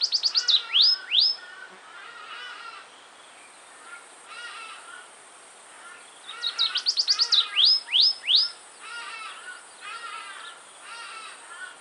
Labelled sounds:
Striped Pipit (Anthus lineiventris)
- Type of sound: song